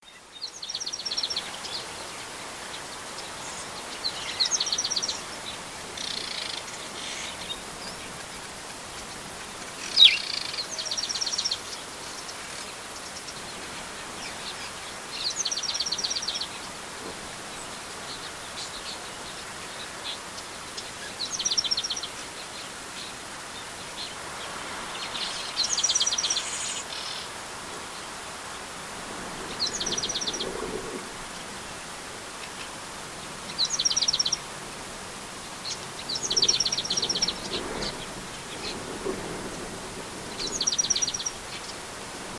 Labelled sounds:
Dusky Sunbird (Cinnyris fuscus)
- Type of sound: call
- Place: Graaff-Reinet, Western District, Eastern Cape, South Africa
- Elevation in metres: 650
- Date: 2017-12-09 09:00